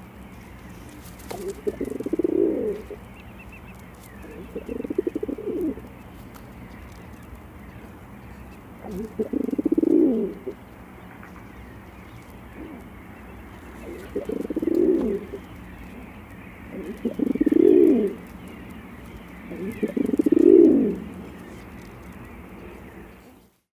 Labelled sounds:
Rock Dove (Columba livia)
- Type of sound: song